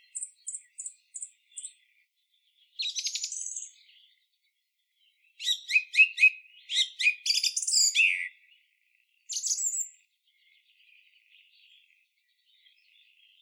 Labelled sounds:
Song Thrush (Turdus philomelos)
- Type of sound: song